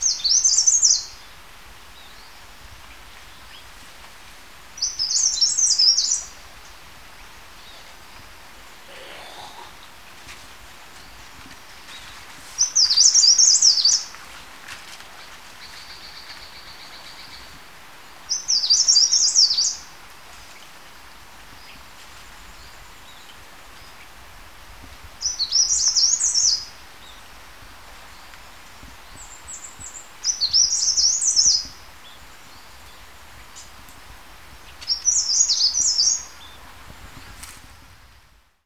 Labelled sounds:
Grey-hooded Warbler (Phylloscopus xanthoschistos)
- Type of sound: song